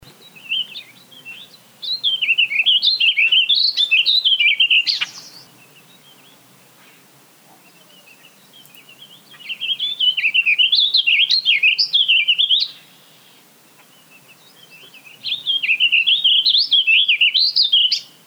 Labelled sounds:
Warbling Vireo (Vireo gilvus)
- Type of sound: song
- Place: Réserve nationale de faune du lac Saint-François, Le Haut-Saint-Laurent, Québec, Canada
- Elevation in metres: 50
- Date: 2019-06-08 15:53